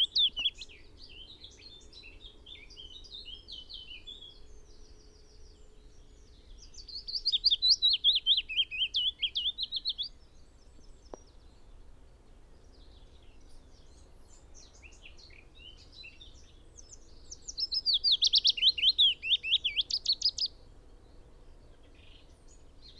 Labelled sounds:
Willow Warbler (Phylloscopus trochilus)
- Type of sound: song